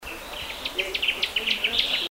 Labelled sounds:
Common Newtonia (Newtonia brunneicauda)
- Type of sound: song
- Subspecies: brunneicauda
- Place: Andasibe, Perinet, Toamasina, Madagascar
- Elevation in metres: 950
- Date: 2013-11-16 09:30